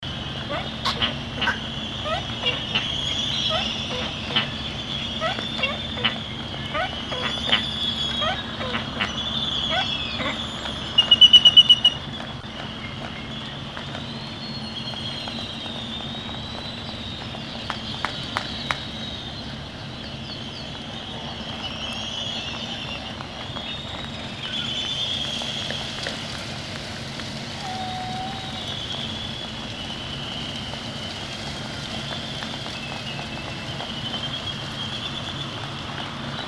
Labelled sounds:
Laysan Albatross (Phoebastria immutabilis)
- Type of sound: call, song, bill clappering
- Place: Sand Island Midway Atoll, United States
- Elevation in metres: 10
- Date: 1997-12-25